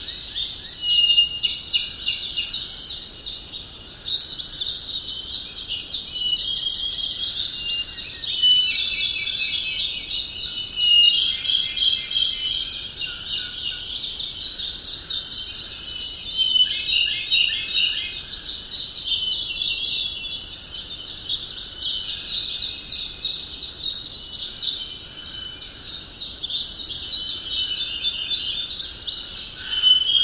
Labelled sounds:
Ryukyu Robin (Larvivora komadori)